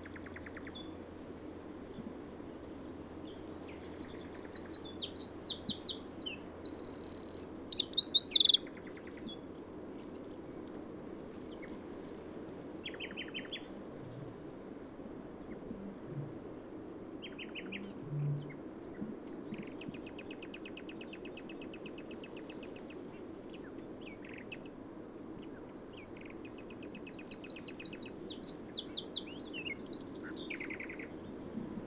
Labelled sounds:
Eurasian Wren (Troglodytes troglodytes)
- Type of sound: song